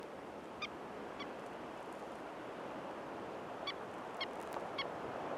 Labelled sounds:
Common Moorhen (Gallinula chloropus)
- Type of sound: nocturnal flight call
- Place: Carolles, Manche, Normandie, France
- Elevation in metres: 50
- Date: 2022-03-16 03:00